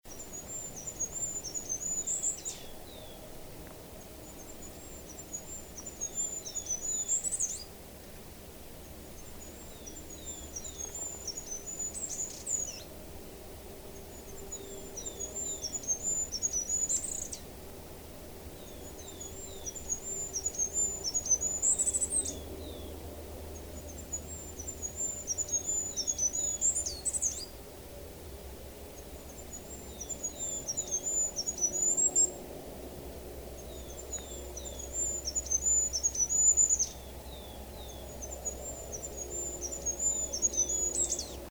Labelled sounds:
Goldcrest (Regulus regulus)
- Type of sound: song
- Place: Evenstad, Stor-Elvdal, Hedmark, Norway
- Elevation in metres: 360
- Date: 2016-04-01 17:00